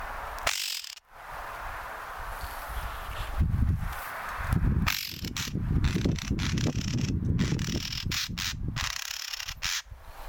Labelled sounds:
Gurney's Sugarbird (Promerops gurneyi)
- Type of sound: alarm call
- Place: Schnell Kop, haernertsburg, Limpopo, South Africa
- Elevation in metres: 1900
- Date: 2018-11-21 08:30
- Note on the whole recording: Bird in hand, ringed